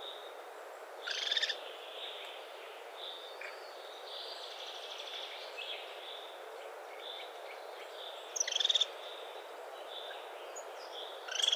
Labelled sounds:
European Crested Tit (Lophophanes cristatus)